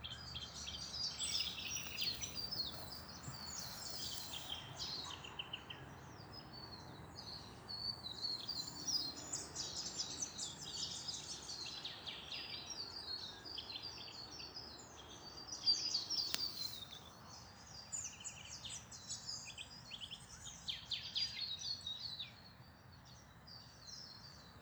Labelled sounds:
Scarlet Myzomela (Myzomela sanguinolenta)
- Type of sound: call
- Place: Aspley, Brisbane City, Queensland, Australia
- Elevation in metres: 30
- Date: 2019-10-26 06:49